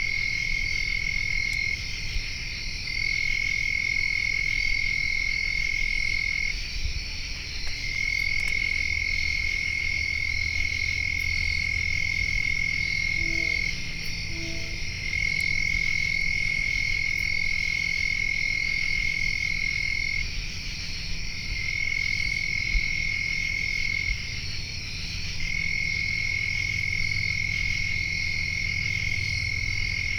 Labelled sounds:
Davis's Tree Cricket (Oecanthus exclamationis)
- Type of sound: calling song